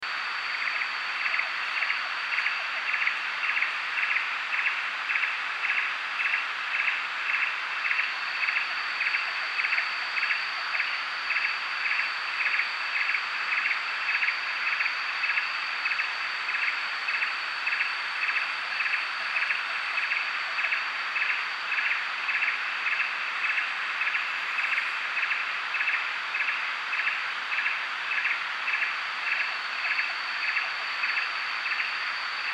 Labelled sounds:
Yellow-eared Barbet (Psilopogon australis)
- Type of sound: song
- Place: Carita, West Java, Indonesia
- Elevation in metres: 240
- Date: 2016-07-23 08:22